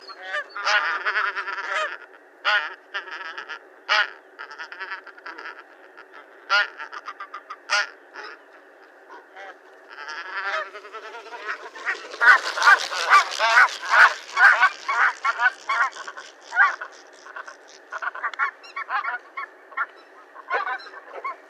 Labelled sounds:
Pink-footed Goose (Anser brachyrhynchus)
- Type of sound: alarm call, flight call
- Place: Longyearbyen, Svalbard, Norway
- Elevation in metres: 20
- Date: 2017-05-31 05:00
- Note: H5 and Telinga Stereo